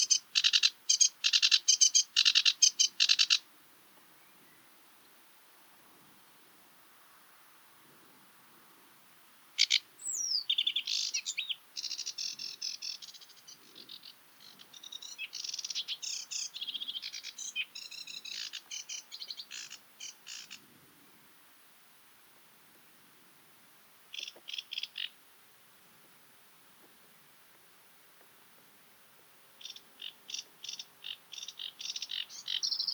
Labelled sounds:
Sedge Warbler (Acrocephalus schoenobaenus)
- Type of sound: song